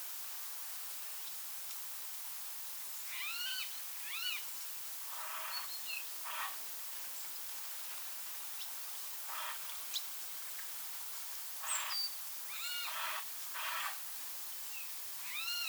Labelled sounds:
Water Rail (Rallus aquaticus)
- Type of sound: call